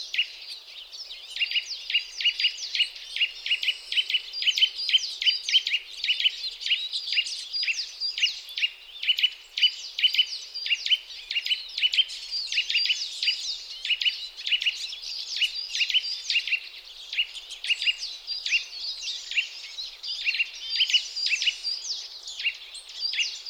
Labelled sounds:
Eurasian Nuthatch (Sitta europaea)
- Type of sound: call